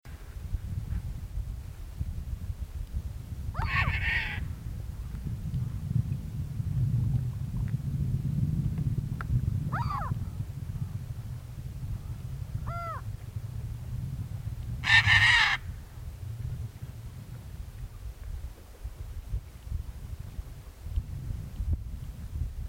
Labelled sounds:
Caspian Tern (Hydroprogne caspia)
- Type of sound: flight call
- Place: Peridot, Pinal County, Arizona, United States
- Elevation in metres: 750
- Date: 2018-04-14 10:00
- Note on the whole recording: I am recording birds from my kayak. Two Caspian Tern were circling overhead and calling. About 50 feet away from me. The recording was not modified